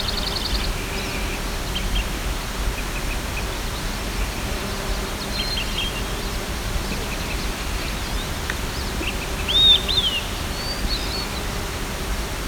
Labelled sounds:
Olive-sided Flycatcher (Contopus cooperi)